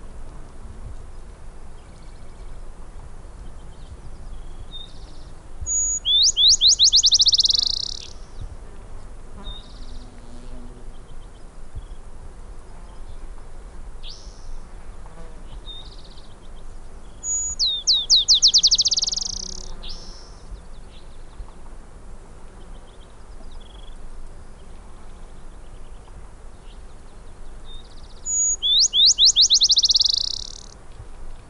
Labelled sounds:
Black-chinned Sparrow (Spizella atrogularis)
- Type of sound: song